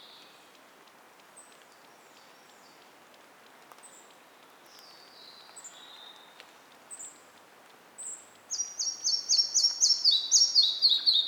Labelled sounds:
Red-breasted Flycatcher (Ficedula parva)
- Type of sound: song